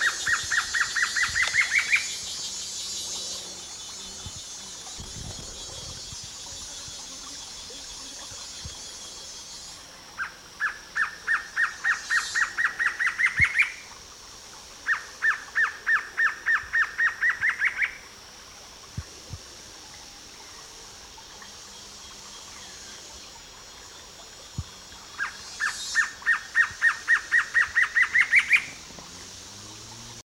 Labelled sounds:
Black-crested Antshrike (Sakesphorus canadensis)
- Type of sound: song